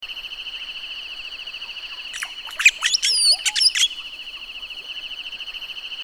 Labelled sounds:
Red-bellied Grackle (Hypopyrrhus pyrohypogaster)
- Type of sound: song
- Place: RNA Arrierito Antioqueño, Anorí, Antioquia, Colombia
- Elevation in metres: 1650
- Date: 2011-06-18 06:10
- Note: natural vocalization; song in flight from one of a pair